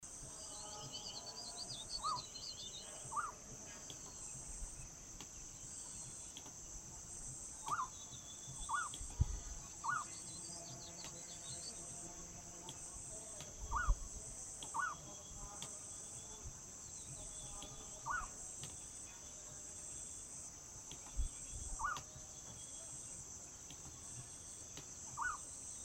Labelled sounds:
Golden-throated Barbet (Psilopogon franklinii)
- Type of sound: call
- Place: Kechuperi, West Sikkim, Sikkim, India
- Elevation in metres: 1800
- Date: 2017-06-10 14:26